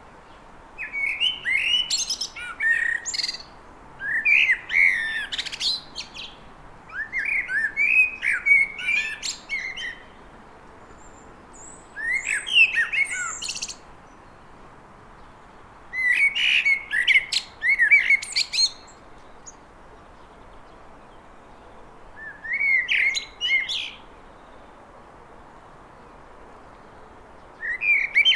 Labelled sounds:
Common Blackbird (Turdus merula)
- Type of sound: song